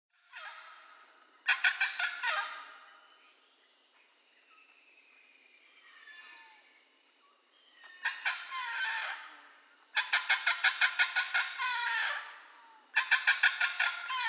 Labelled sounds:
Red-throated Caracara (Ibycter americanus)
- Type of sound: call
- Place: Montagne de Kaw - Roura, French Guiana
- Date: 2010-06-27 09:11
- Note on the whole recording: Group of 5-6 birds with a juvenile